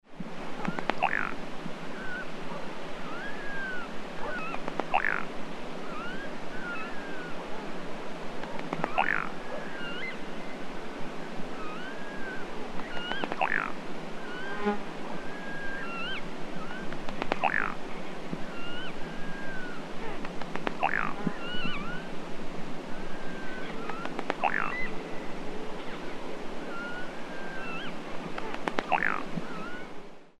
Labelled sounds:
Andean Duck (Oxyura ferruginea)
- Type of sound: call
- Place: Villa Pehuenia-laguna Costa Azul, Neuquen, Argentina
- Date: 2005-01-23